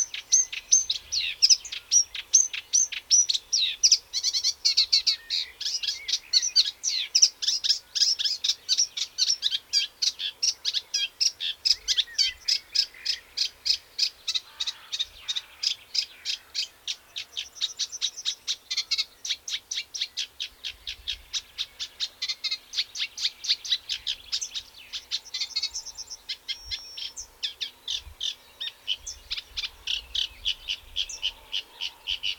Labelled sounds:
Eurasian Reed Warbler (Acrocephalus scirpaceus)
- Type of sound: song